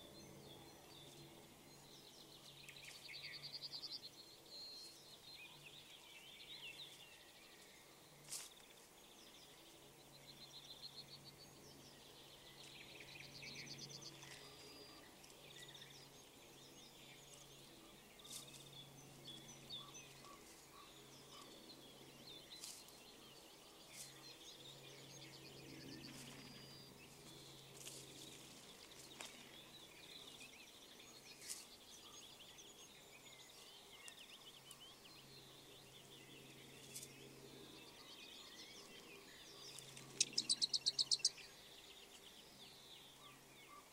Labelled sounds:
Red-backed Shrike (Lanius collurio)